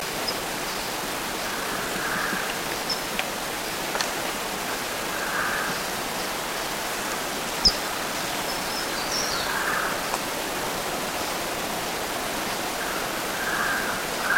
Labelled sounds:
Golden-naped Barbet (Psilopogon pulcherrimus)
- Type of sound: song
- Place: Sabah; Mt. Kinabalu National Park, Malaysia
- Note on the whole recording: Previously published on AVoCet as AV5285. Certainty: 100%. ID determined by: matches XC cuts. GPS: estimate from Google Earth. Recorded July 1989